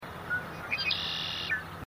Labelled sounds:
Red-winged Blackbird (Agelaius phoeniceus)
- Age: adult
- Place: Dauphin Island, Mobile County, Alabama, United States
- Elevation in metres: 0
- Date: 2022-03-16 16:01
- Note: Short call